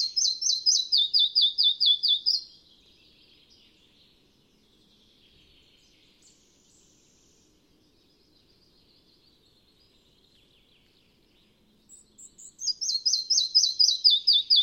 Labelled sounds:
Red-breasted Flycatcher (Ficedula parva)
- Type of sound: song